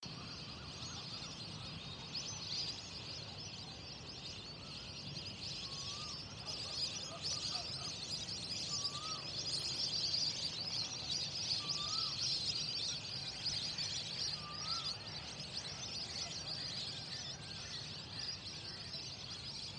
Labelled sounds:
Lesser Whistling Duck (Dendrocygna javanica)
- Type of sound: call
- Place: Tambon Bang Kaeo, Amphoe Ban Laem, Chang Wat Phetchaburi, Thailand
- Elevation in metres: 0
- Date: 2015-02-11 07:00
- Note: calls from a large flock at dawn